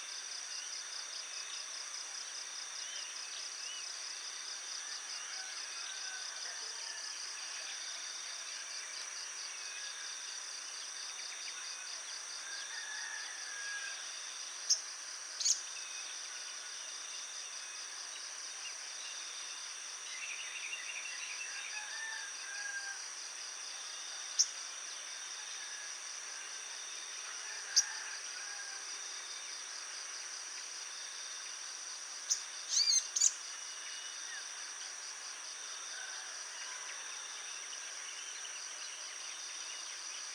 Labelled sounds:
Olive-backed Sunbird (Cinnyris jugularis)
- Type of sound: song